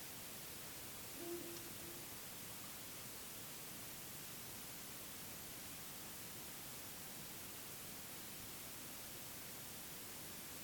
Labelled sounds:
Eurasian Eagle-Owl (Bubo bubo)
- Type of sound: song
- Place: Irdning (near Bleiberg), Liezen, Steiermark, Austria
- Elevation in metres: 650
- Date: 2022-03-06 04:00